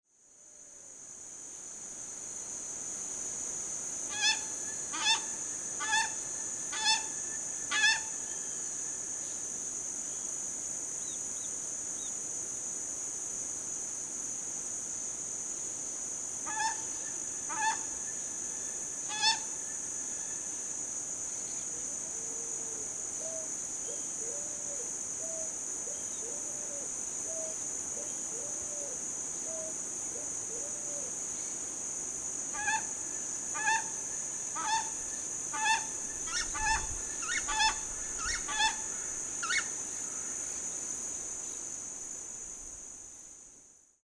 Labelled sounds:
Southern Screamer (Chauna torquata)
- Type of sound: call
- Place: Punta del Diablo, Rocha, Uruguay
- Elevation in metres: 20
- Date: 2014-03-14 13:00